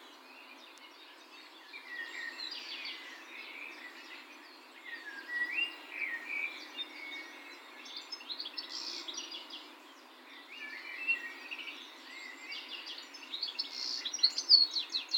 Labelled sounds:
European Goldfinch (Carduelis carduelis)